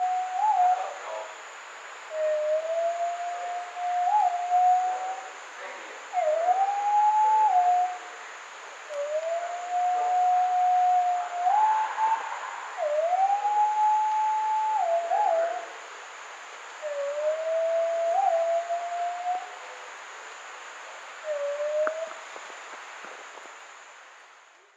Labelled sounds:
Taiwan Green Pigeon (Treron formosae)
- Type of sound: song
- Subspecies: permagnus
- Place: Kinsakubaru, Amami-Oshima, Kagoshima Prefecture, Japan
- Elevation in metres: 320
- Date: 2014-08-30 08:30